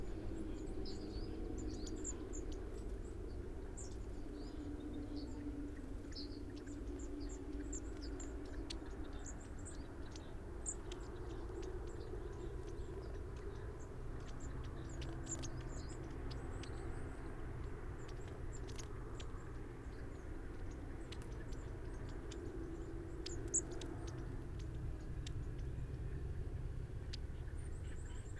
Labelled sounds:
Long-tailed Tit (Aegithalos caudatus)
- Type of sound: call
- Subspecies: rosaceus
- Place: Ryedale District, (near West Lutton), North Yorkshire, England, United Kingdom
- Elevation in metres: 90
- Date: 2020-09-30 06:57
- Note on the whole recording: Long-tailed tit call ... dpa 4060s in parabolic to MixPre3 ... not edited ... background noise